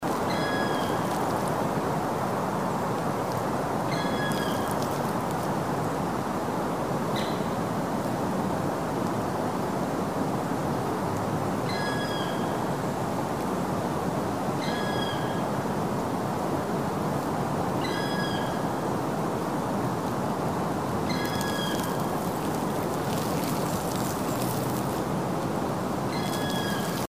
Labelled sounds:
Black Woodpecker (Dryocopus martius)
- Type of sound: call
- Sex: female
- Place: Timiryazevskiy (near Moskva), Moskva, Moscow, Russian Federation
- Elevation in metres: 180
- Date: 2018-11-12 13:30